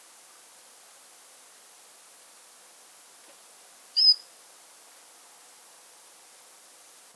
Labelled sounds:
Eurasian Coot (Fulica atra)
- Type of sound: flight call
- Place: Ida Gerhard, Netherlands
- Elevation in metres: 10
- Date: 2021-07-09 02:54
- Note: nasal flight call